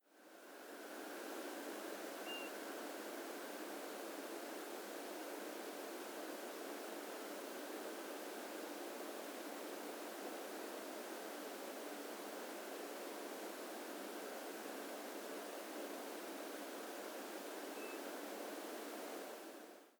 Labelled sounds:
European Golden Plover (Pluvialis apricaria)
- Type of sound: nocturnal flight call
- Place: Tychy Hetmańska (near Tychy), Tychy, śląskie, Poland
- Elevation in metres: 260
- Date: 2020-03-04 02:33